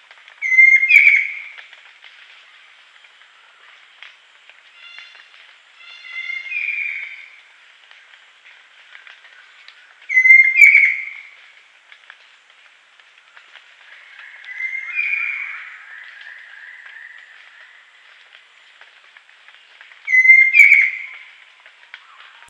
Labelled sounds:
Hook-billed Kingfisher (Melidora macrorrhina)
- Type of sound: song